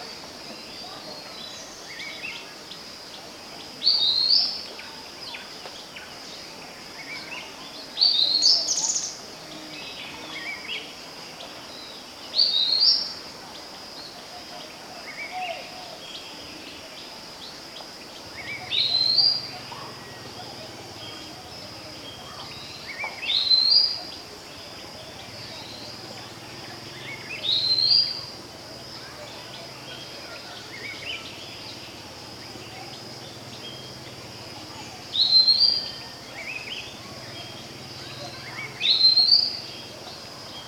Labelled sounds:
Grey-headed Canary-flycatcher (Culicicapa ceylonensis)
- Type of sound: full song